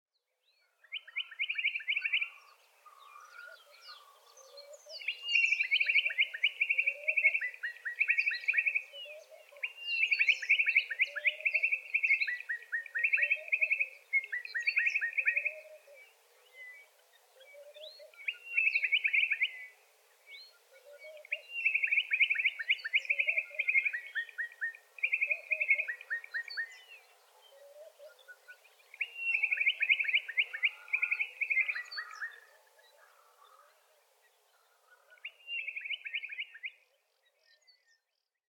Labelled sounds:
Bokmakierie (Telophorus zeylonus)
- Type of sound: call, duet
- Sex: female, male
- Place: City of Matlosana (near Hartbeesfontein), Southern DC, North West, South Africa
- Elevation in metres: 1500
- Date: 2022-04-06 06:00
- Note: Bird calling from well develop woody area in a ravine between two steep hills